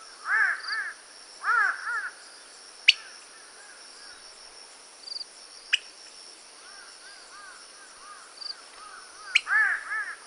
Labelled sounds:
Okinawa Woodpecker (Dendrocopos noguchii)
- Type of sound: call